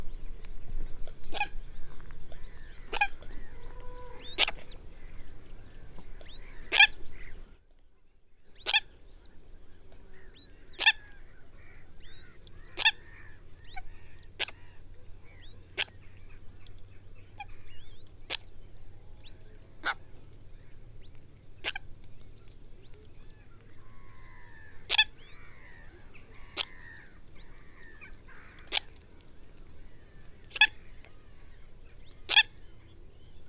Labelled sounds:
Eurasian Coot (Fulica atra)
- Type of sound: alarm call, begging call
- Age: adult, juvenile
- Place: Hensies, Hainaut, Wallonie, Belgium
- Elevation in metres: 20
- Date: 2020-05-24 16:00
- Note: Adult with 2 juvenile. Not filtered. Telinga + Mixpre 3